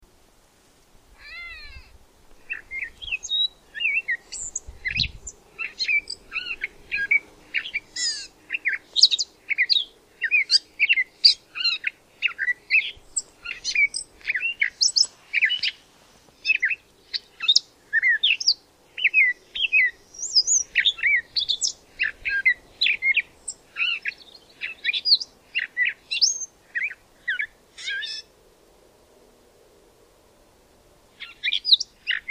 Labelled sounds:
Grey Catbird (Dumetella carolinensis)
- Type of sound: song
- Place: Tolman Badlands, Alberta, Canada
- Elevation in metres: 700
- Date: 2014-06-24 20:15